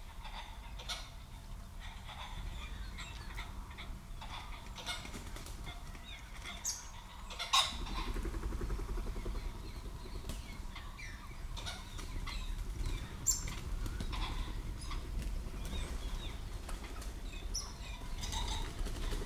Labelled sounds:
Common Pheasant (Phasianus colchicus)